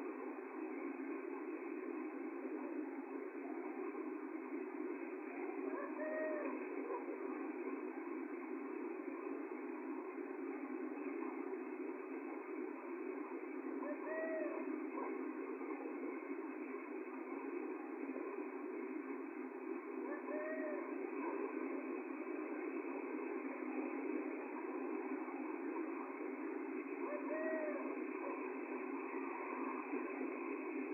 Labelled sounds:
Eurasian Collared Dove (Streptopelia decaocto)
- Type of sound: song